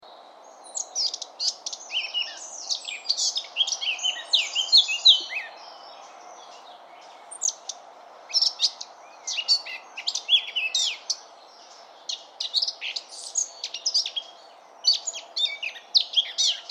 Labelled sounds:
Eurasian Blackcap (Sylvia atricapilla)
- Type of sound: song
- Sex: male
- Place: Vao dos Bois, A Pereira, Santa Comba, Galicia, Spain
- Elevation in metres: 300
- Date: 2022-03-19 12:30